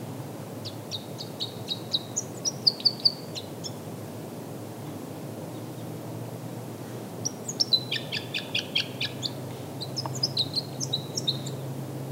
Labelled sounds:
Red Crossbill (Loxia curvirostra)
- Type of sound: song